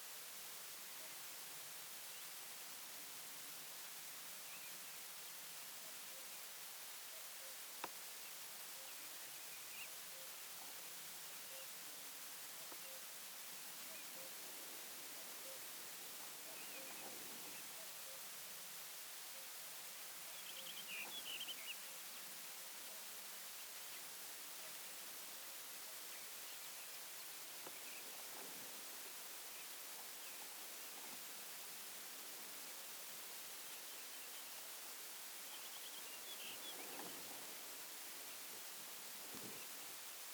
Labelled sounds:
Common Rock Thrush (Monticola saxatilis)
- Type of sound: song